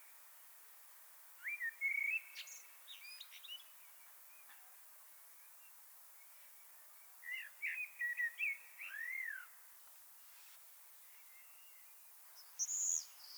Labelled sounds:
Common Swift (Apus apus)
- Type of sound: flight call